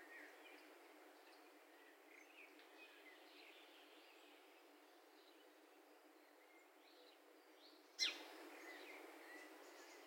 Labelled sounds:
House Sparrow (Passer domesticus)